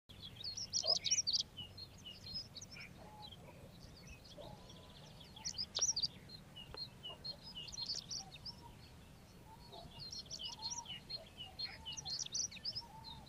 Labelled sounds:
European Stonechat (Saxicola rubicola)
- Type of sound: song
- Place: Brandenburg (near Storkow (Mark)), Brandenburg, Germany
- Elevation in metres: 40
- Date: 2017-03-25 08:07